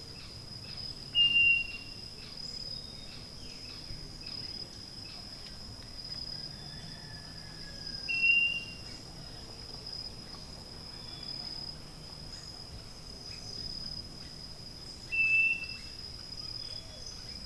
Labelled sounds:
Southern Nightingale-Wren (Microcerculus marginatus)
- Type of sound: song